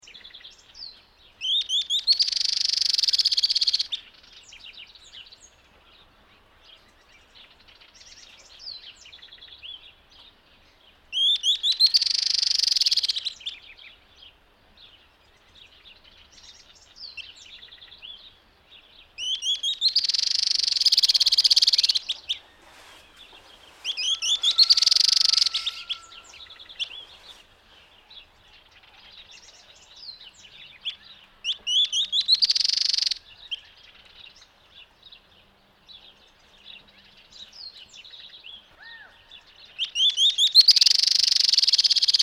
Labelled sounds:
Dark-bellied Cinclodes (Cinclodes patagonicus)
- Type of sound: song
- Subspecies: chilensis
- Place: Talca, VII Region, Chile
- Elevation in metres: 130
- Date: 2012-11-08 05:30